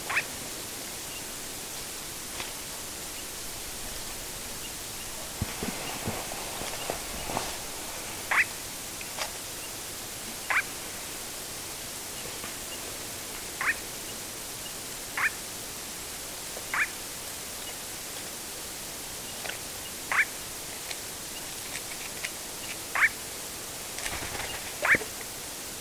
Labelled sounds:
Siberian Jay (Perisoreus infaustus)
- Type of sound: call